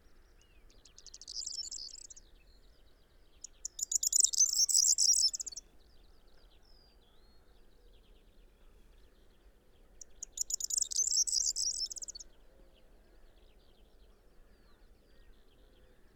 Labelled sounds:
Corn Bunting (Emberiza calandra)
- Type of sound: song